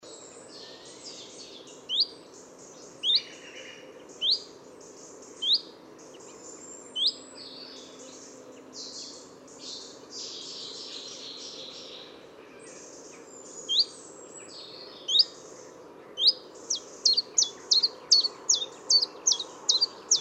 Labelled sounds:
Common Chiffchaff (Phylloscopus collybita)
- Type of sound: call, song
- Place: Estany d'Ivars-Vilasana, El Pla d'Urgell, Catalunya, Spain
- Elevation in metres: 240
- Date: 2019-10-26 09:30